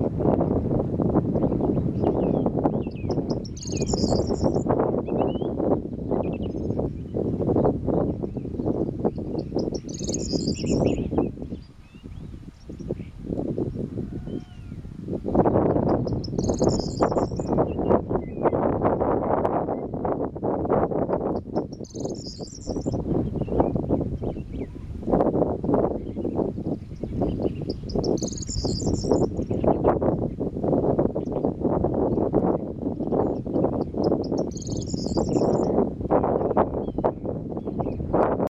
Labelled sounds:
Corn Bunting (Emberiza calandra)
- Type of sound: song